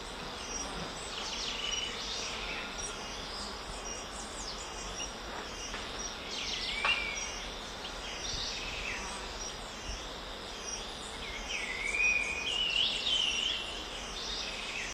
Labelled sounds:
Rufous-browed Peppershrike (Cyclarhis gujanensis)
- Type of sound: call